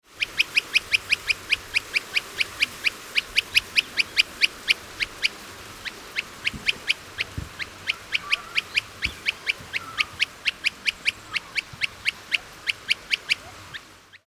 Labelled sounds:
Brown-crested Flycatcher (Myiarchus tyrannulus)
- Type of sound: call
- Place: Awala-Yalimapo, French Guiana
- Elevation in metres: 4
- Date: 2007-11-22